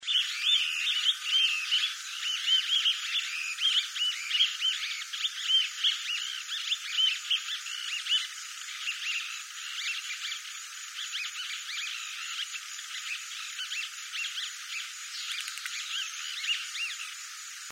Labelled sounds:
Three-toed Jacamar (Jacamaralcyon tridactyla)
- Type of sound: chorus
- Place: Inhotim, Brumadinho, Minas Gerais State, Brazil
- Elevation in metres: 780
- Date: 2010-02-01 16:41